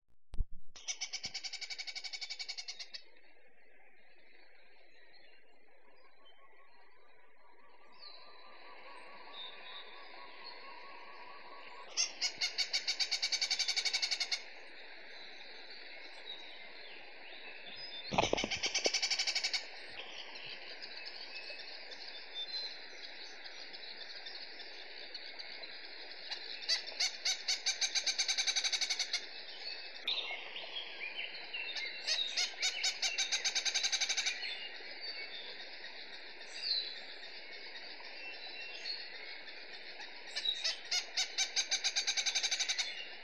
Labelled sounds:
Lineated Foliage-gleaner (Syndactyla subalaris)
- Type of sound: song
- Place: Los Quetzales Trail, Panama
- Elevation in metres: 2100
- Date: 2012-03-10 06:30